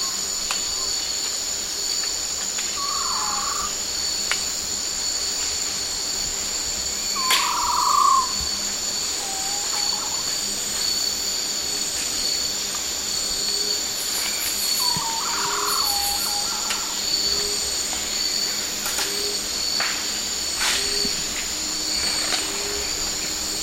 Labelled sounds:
Green Broadbill (Calyptomena viridis)